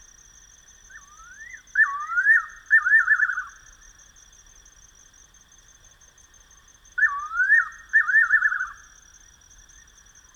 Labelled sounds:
Fiery-necked Nightjar (Caprimulgus pectoralis)
- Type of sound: song